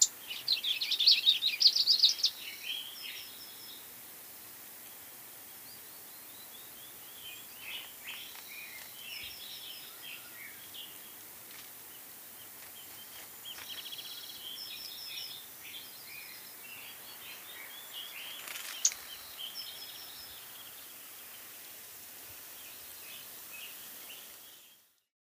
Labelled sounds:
Black-throated Grey Warbler (Setophaga nigrescens)